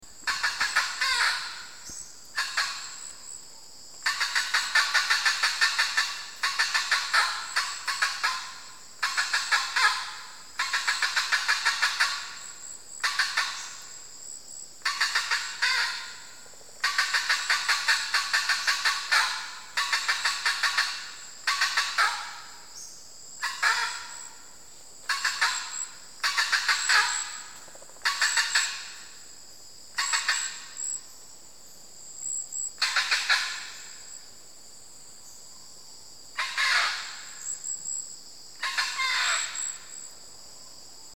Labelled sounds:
Red-throated Caracara (Ibycter americanus)
- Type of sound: call
- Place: Saül, French Guiana
- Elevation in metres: 250
- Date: 2006-01-01